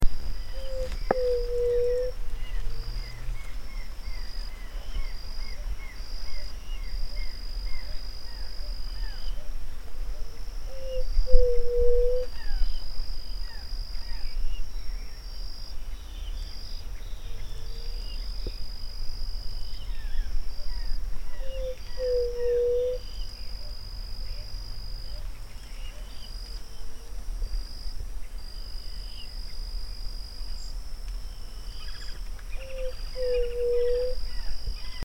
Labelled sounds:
White-tipped Dove (Leptotila verreauxi)
- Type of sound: song
- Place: Oaxaca, Mexico
- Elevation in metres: 90
- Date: 2013-04-06 09:00